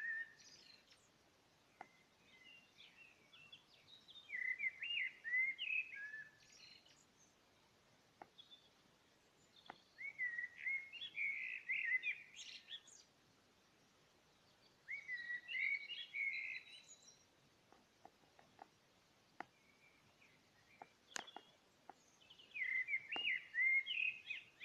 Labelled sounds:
Common Blackbird (Turdus merula)
- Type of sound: song